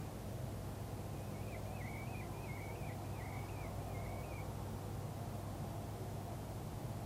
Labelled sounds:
European Golden Plover (Pluvialis apricaria)
- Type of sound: song
- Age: adult
- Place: Dalfsen, Pleijendal (near Dalfsen), Dalfsen, Overijssel, Netherlands
- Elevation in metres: 10
- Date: 2020-03-16 01:33
- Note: I recorded this single song strophe at 01.33h during Nocmig recording. Mistle thrush singing in the dead of night?